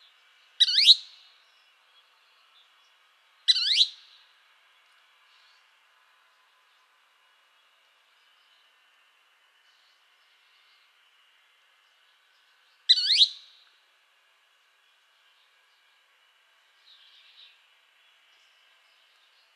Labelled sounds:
Thick-billed Kingbird (Tyrannus crassirostris)
- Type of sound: call